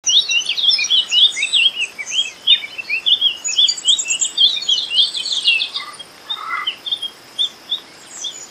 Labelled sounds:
Black-faced Tanager (Schistochlamys melanopis)
- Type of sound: song
- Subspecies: olivina
- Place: Cristalina, Goiás, Brazil
- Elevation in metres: 1200
- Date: 2018-01-24 06:50